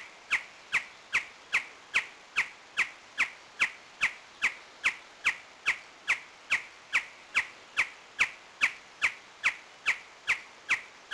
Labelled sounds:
Rufous-vented Tapaculo (Scytalopus femoralis)
- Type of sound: song